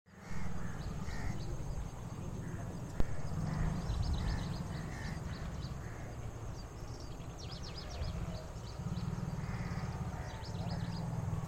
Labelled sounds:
Pallas's Grasshopper Warbler (Helopsaltes certhiola)
- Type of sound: call
- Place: Chennai, Kanchipuram, Tamil Nadu, India
- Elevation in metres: 0
- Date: 2019-12-22 08:00